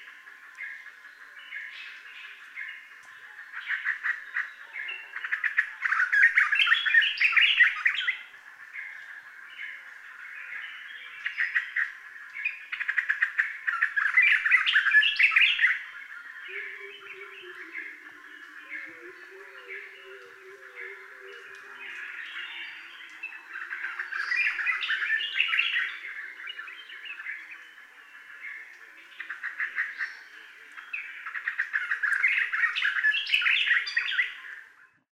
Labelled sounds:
Little Greenbul (Eurillas virens)